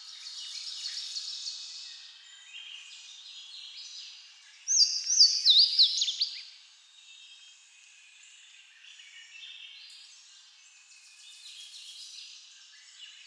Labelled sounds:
Louisiana Waterthrush (Parkesia motacilla)
- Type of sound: song